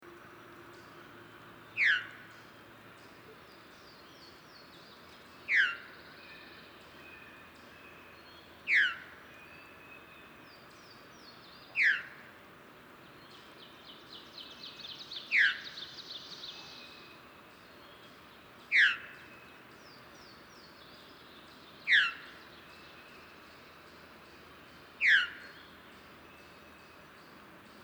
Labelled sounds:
Veery (Catharus fuscescens)
- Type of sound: call
- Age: adult
- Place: Lancy Brook Wetlands Brookline / Mason, Hillsborough County, New Hampshire, United States
- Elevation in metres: 110
- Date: 2020-05-11 10:30